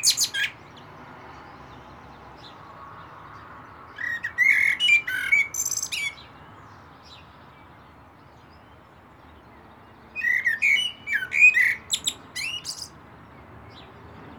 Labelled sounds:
Common Blackbird (Turdus merula)
- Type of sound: song